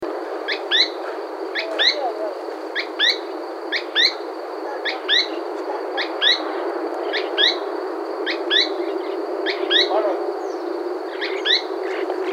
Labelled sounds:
Azara's Spinetail (Synallaxis azarae)
- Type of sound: song
- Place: Between Baeza and Borja, Napo, Ecuador
- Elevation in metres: 1800
- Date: 2014-07-11 11:00